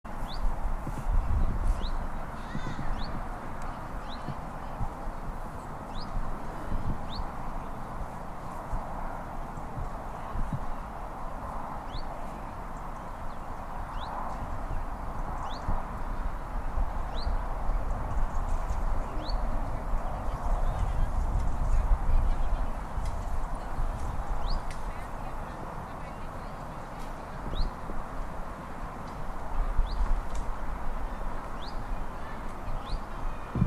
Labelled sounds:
Common Chiffchaff (Phylloscopus collybita)
- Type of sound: call
- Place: parque del alamillo, sevilla, andalucía, Spain
- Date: 2014-11-10